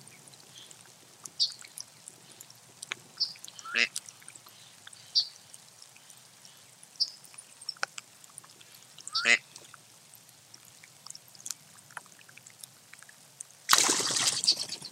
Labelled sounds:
Gadwall (Mareca strepera)
- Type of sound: call